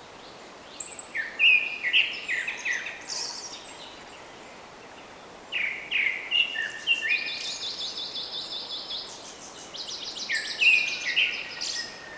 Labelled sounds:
Grey-backed Thrush (Turdus hortulorum)